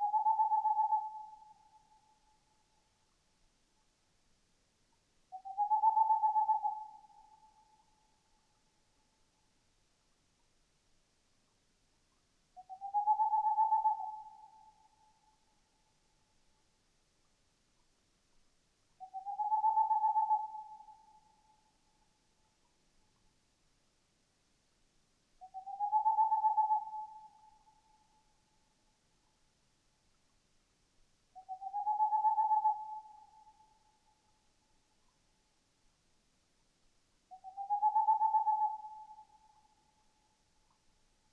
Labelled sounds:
Boreal Owl (Aegolius funereus)
- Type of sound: song